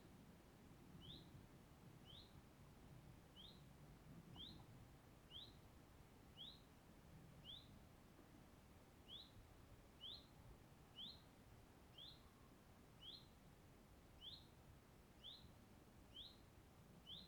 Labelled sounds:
Common Chiffchaff (Phylloscopus collybita)
- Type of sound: call